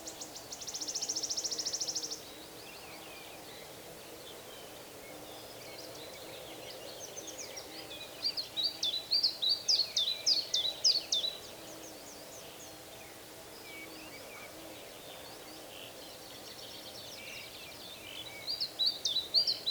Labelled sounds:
Common Chiffchaff (Phylloscopus collybita)
- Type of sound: song